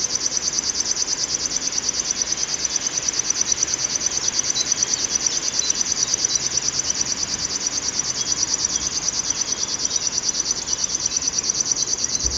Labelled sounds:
River Warbler (Locustella fluviatilis)
- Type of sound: song